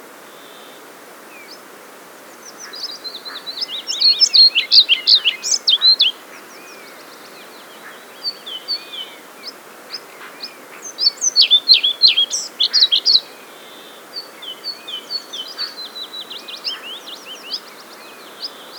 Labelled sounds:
Bluethroat (Luscinia svecica)